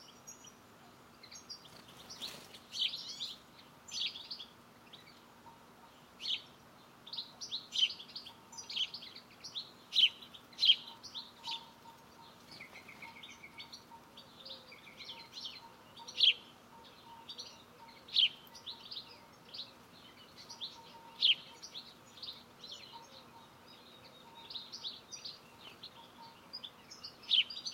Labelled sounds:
House Sparrow (Passer domesticus)